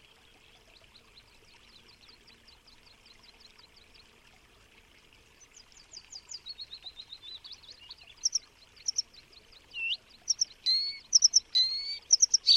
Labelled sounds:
Bluethroat (Luscinia svecica)
- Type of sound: song